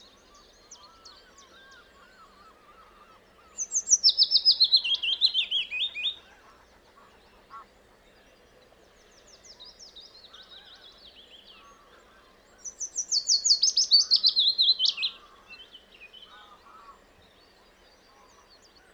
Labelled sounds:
Willow Warbler (Phylloscopus trochilus)
- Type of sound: song